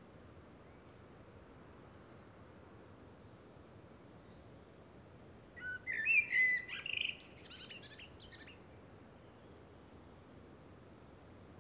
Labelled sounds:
Common Blackbird (Turdus merula)
- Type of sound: song